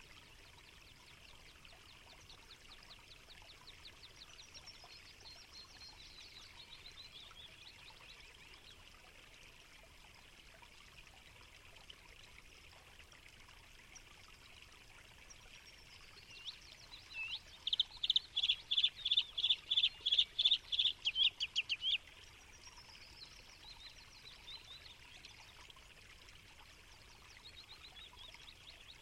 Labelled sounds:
Bluethroat (Luscinia svecica)
- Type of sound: song